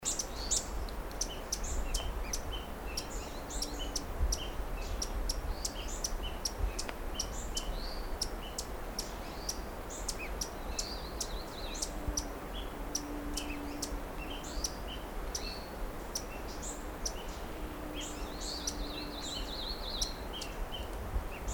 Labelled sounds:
Violet-capped Woodnymph (Thalurania glaucopis)
- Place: Parque Nacional Itatiaia (Hotel Simon), Rio de Janeiro, Brazil
- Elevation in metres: 1080
- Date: 2004-02-25